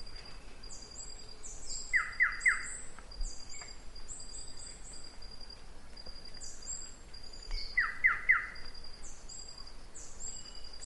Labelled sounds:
Long-billed Wren (Cantorchilus longirostris)
- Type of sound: call